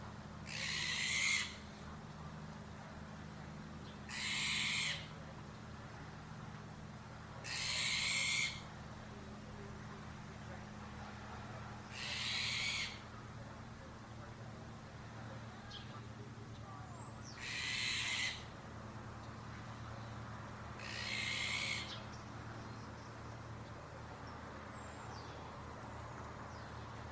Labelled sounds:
Iberian Magpie (Cyanopica cooki)
- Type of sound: call
- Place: Praia Dona Ana (near Lagos), Faro, Portugal
- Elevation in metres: 0
- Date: 2022-08-23 07:12